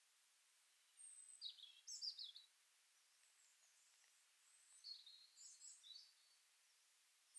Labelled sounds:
Yellow-browed Warbler (Phylloscopus inornatus)
- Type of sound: call
- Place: Quiberon, Morbihan, Bretagne, France
- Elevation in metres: 10
- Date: 2019-10-28 18:00
- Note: A distant YBW calling in a big willow marsh. Its a spontaneous call, but I didn't hear it in the field